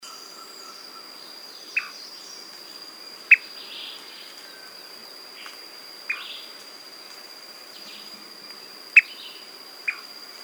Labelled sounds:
Olivaceous Elaenia (Elaenia mesoleuca)
- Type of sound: Two different calls and sound of interaction
- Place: Santa Catarina; near Urubici, Brazil
- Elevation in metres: 915
- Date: 2002-11-28 07:30
- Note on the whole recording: Beside SC-430 main road. Scrub at edge of humid submontane forest with much bamboo. Natural calls (a sharp 'tuk' and a second, more buzzy one) by two birds. Also sound of brief interaction. Same birds as in XC81544. These are calls A and B in our DVD-ROM 'Birds of Brazil'